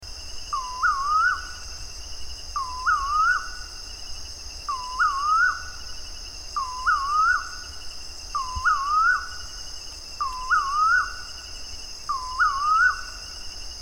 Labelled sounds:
Silky-tailed Nightjar (Antrostomus sericocaudatus)
- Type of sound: song
- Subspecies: sericocaudatus
- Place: Forestal Belga (Cruce Caballero), San Pedro, Misiones, Argentina
- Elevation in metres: 420
- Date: 2019-10-11 10:00
- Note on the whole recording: BLL517-11 "AVES ARGENTINAS/AOP Inventario Fauna"